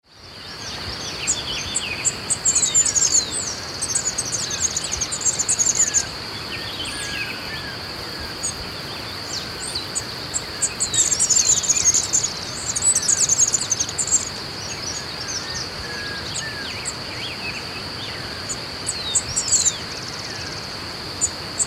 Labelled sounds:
Masked Flowerpiercer (Diglossa cyanea)
- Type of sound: song
- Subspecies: cyanea
- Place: Azuay: upper Yunguilla Valley, Ecuador
- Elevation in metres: 1650
- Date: 2000-04-14 08:15